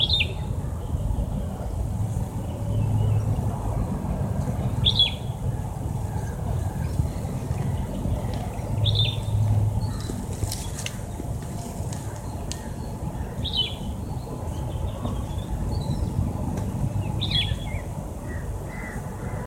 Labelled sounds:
Red-whiskered Bulbul (Pycnonotus jocosus)
- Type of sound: song
- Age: adult
- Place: Thailavaram, Kanchipuram, Tamil Nadu, India
- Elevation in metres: 50
- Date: 2017-07-21 16:30